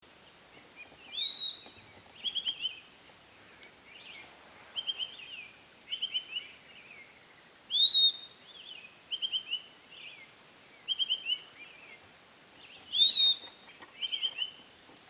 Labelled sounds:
Piratic Flycatcher (Legatus leucophaius)
- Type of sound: call, song
- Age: adult
- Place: Porto Franco, Maranhão Ecopousada Brasil, Brazil
- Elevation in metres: 280
- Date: 2022-12-01 8:12
- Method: in the hand